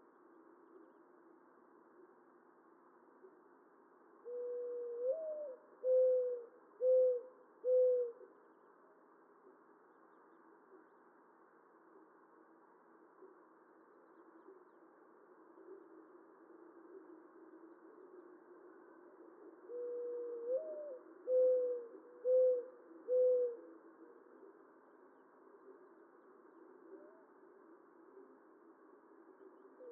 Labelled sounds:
Mourning Dove (Zenaida macroura)